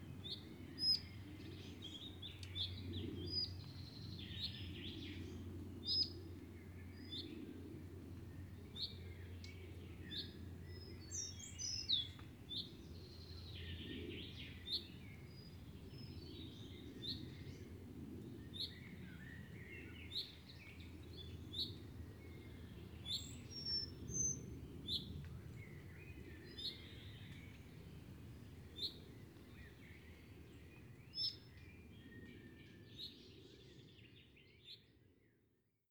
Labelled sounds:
Collared Flycatcher (Ficedula albicollis)